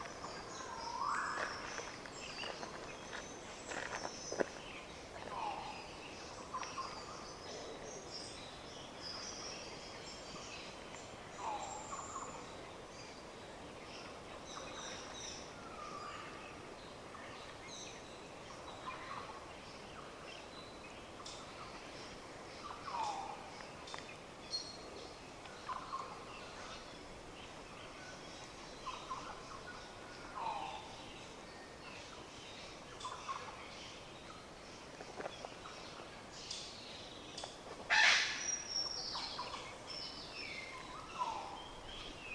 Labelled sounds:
Trumpet Manucode (Phonygammus keraudrenii)
- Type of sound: call
- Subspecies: gouldii
- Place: Iron Range National Park, QLD, Australia
- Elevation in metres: 90
- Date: 2018-10-02 09:30
- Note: Rather different to the New Guinea calls, as with the Cape York form of Magnificent Riflebird